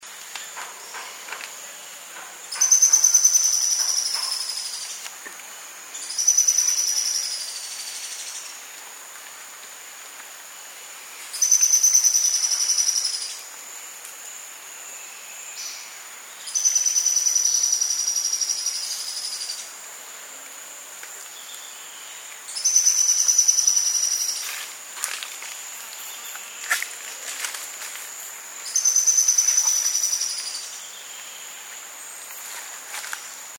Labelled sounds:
Varzea Piculet (Picumnus varzeae)
- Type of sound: song
- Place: Island near mouth of Rio Madeira, State of Amazonas, Brazil
- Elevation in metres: 10
- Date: 2015-09-17 09:00
- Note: Response to playback from a female-plumaged bird about 5-8m up amid tall forest on old river island with wet floor. Simultaneously recorded by Bret Whitney